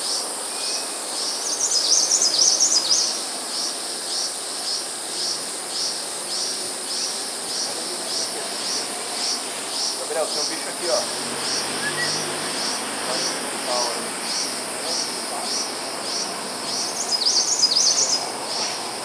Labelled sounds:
Blyth's Leaf Warbler (Phylloscopus reguloides)
- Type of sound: song
- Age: adult
- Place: Ang Ka Summit Trail, Doi Inthanon National Park, Thailand
- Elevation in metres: 2500
- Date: 2024-02-27 06:30